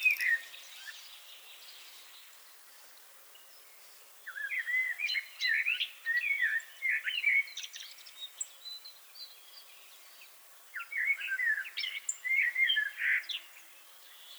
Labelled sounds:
Common Blackbird (Turdus merula)
- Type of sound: song